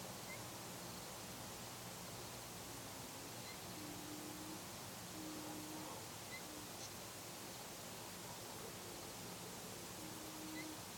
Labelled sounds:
Trumpeter Finch (Bucanetes githagineus)
- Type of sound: flight call, nocturnal flight call
- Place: Province de Boulemane, Fès-Meknès, Morocco
- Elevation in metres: 950
- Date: 2020-06-14 04:10